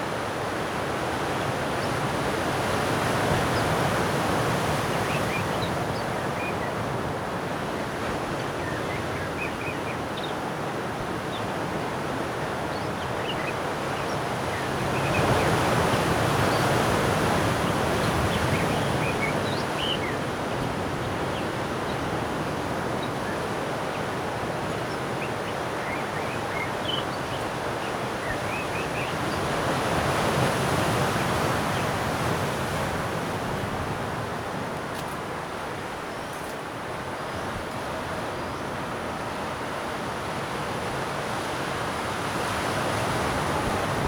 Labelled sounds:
Seychelles Warbler (Acrocephalus sechellensis)
- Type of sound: song